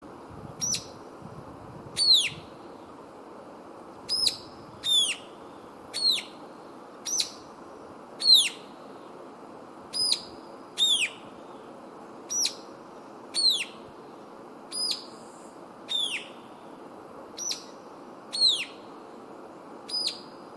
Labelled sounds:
White-capped Tanager (Sericossypha albocristata)
- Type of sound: call
- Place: Murillo, Tolima, Colombia
- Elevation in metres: 2400
- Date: 2016-07-24 09:00
- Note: A group of about 6 individuals foraging in the canopy of a cloud forest. Un grupo de alrededor de 6 individuos forrajeando en el dosel de un bosque de niebla